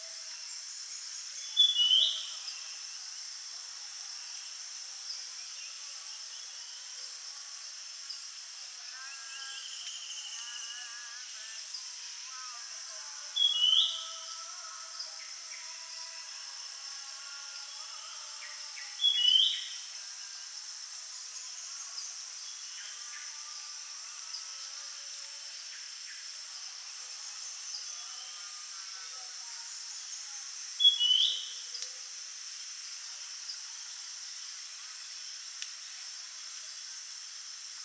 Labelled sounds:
Javan Black-capped Babbler (Pellorneum capistratum)
- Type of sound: song